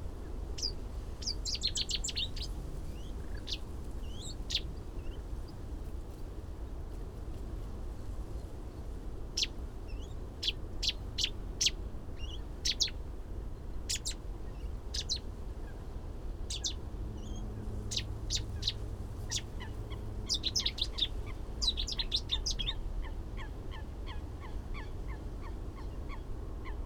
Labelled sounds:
Cetti's Warbler (Cettia cetti)
- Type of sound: song